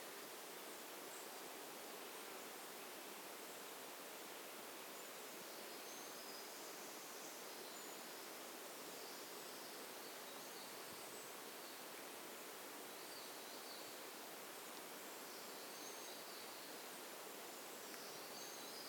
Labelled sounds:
Northern Goshawk (Accipiter gentilis)
- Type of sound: begging call